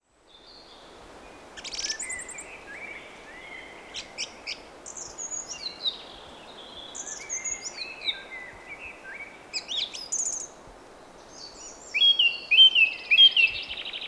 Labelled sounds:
Song Thrush (Turdus philomelos)
- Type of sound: song
- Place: Saint-Agnan-en-Vercors, Drôme, Rhône-Alpes, France
- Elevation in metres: 1300
- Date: 2015-06-19 21:00